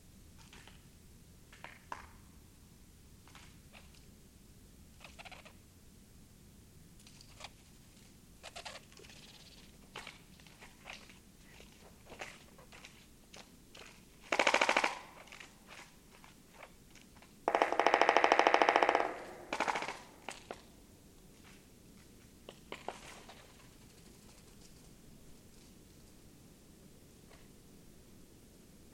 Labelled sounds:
Eurasian Three-toed Woodpecker (Picoides tridactylus)